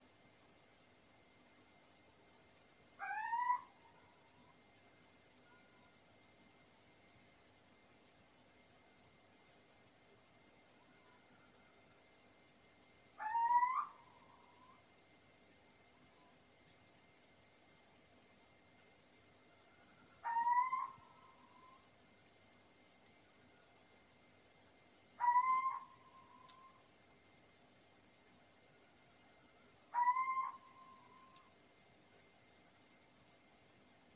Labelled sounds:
Little Owl (Athene noctua)
- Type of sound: song
- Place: Kupina, Općina Oprisavci, Brodsko-posavska županija, Croatia
- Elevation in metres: 80
- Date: 2021-02-02 04:30